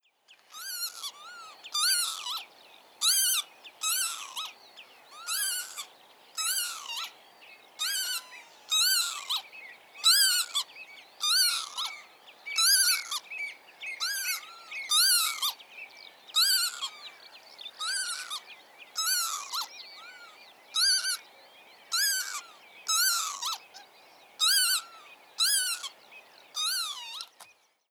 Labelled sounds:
Northern Lapwing (Vanellus vanellus)
- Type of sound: alarm call
- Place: Coastal meadows near Põgari-Sassi, Estonia
- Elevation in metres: 0
- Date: 2021-06-04 08:00
- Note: Alarming pair. HPF